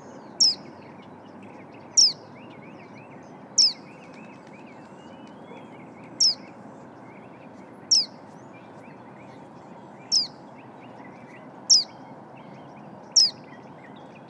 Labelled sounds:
Verdin (Auriparus flaviceps)
- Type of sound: call